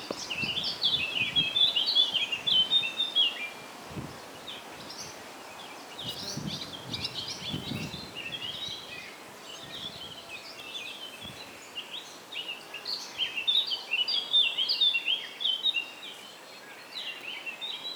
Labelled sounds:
Eurasian Blackcap (Sylvia atricapilla)
- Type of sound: song
- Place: Rohožník, Malacky District, Bratislava Region, Slovakia
- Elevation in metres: 190
- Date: 2023-06-17 12:30